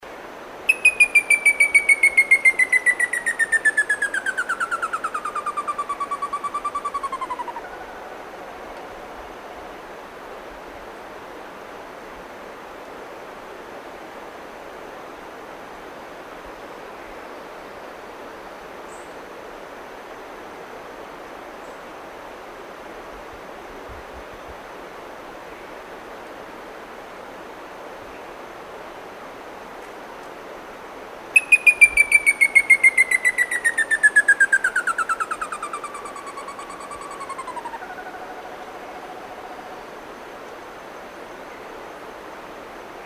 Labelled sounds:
Slaty Bristlefront (Merulaxis ater)
- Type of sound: song
- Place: Reserva Ecológica de Guapiaçu, RJ, Brazil
- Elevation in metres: 240
- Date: 2005-04-16 07:30